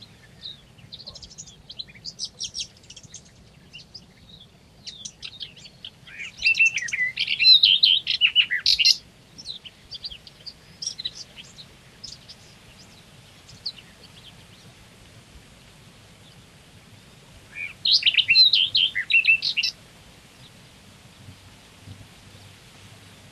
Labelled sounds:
Barred Warbler (Curruca nisoria)
- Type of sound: song